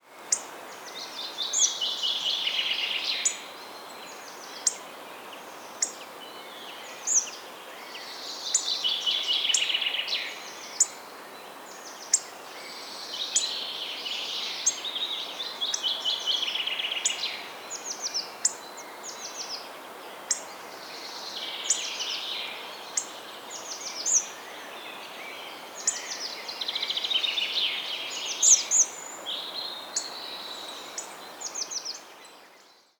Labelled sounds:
Hawfinch (Coccothraustes coccothraustes)
- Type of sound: call
- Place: Vartiokylänlahti, Helsinki, Uusimaa, Finland
- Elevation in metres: 0
- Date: 2022-04-19 09:25